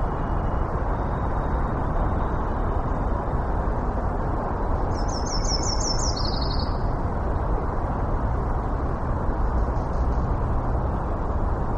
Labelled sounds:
Myrtle Warbler (Setophaga coronata)
- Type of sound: song